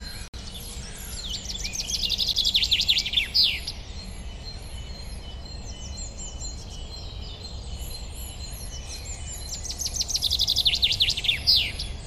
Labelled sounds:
Common Chaffinch (Fringilla coelebs)
- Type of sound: song
- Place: Dahme-Spreewald (near Königs Wusterhausen), Brandenburg, Germany
- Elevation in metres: 50
- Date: 2014-04-05 06:20